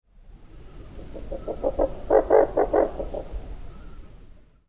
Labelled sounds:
Rusty-barred Owl (Strix hylophila)
- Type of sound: song
- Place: Campo Belo do Sul - Santa Catarina State, Brazil
- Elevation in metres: 1017
- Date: 2011-09-12 20:41